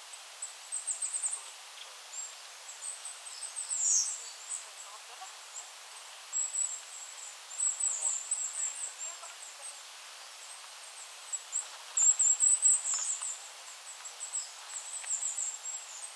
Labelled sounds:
Goldcrest (Regulus regulus)